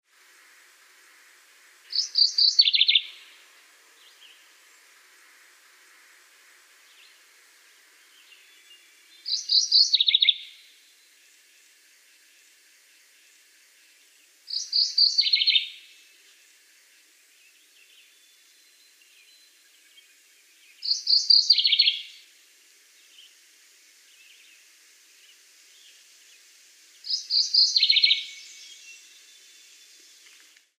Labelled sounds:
Mourning Warbler (Geothlypis philadelphia)
- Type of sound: song
- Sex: male
- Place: Parc national des Grands-Jardins, Charlevoix, Québec, Canada
- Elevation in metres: 750
- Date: 2013-07-13 05:29
- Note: One adult singing from a tree. Habitat: mature mixed forest with bushes and scattered trees along roadside